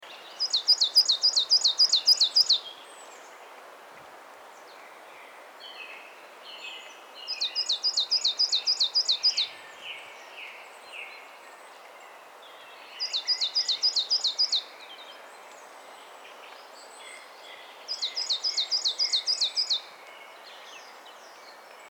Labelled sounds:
Coal Tit (Periparus ater)
- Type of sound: song
- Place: Dwingelderveld, Drenthe, Netherlands
- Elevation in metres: 5
- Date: 2009-03-27